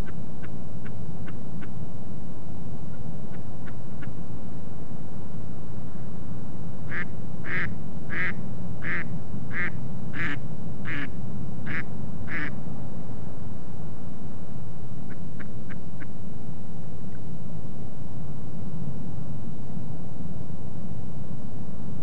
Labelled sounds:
Mallard (Anas platyrhynchos)
- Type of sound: nocturnal flight call